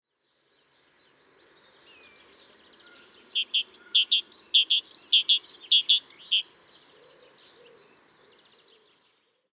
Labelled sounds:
Great Tit (Parus major)
- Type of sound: song
- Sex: male
- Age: adult
- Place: Arrondissement Turnhout (near Geel), Antwerpen, Vlaams Gewest, Belgium
- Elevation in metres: 20
- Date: 2022-03-21 16:05